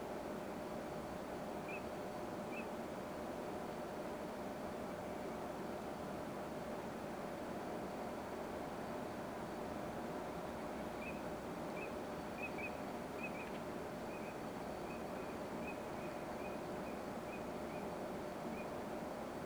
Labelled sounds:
Eurasian Teal (Anas crecca)
- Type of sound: nocturnal flight call
- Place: Arrondissement de Meaux (near Mouroux), Seine-et-Marne, Île-de-France, France
- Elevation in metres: 110
- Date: 2024-03-21 02:54